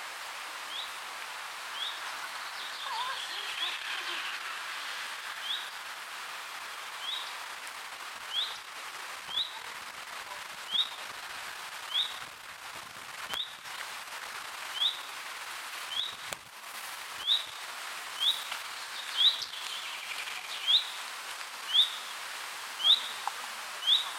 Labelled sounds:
Common Redstart (Phoenicurus phoenicurus)
- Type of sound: call